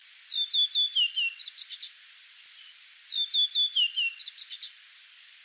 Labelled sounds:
Redwing (Turdus iliacus)
- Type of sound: dialect, song
- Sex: male
- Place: Frihetsli, Målselv, Troms, Norway
- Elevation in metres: 220
- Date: 2014-05-30 06:00